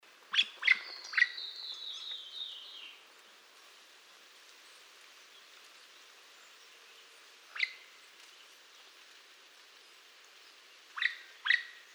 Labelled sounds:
Black-throated Magpie-Jay (Calocitta colliei)
- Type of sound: call
- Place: REMM-- El Chalate Grande, Sonora, MX, Mexico
- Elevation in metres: 600
- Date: 2016-03-23 10:20
- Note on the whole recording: Arroyo Palmarito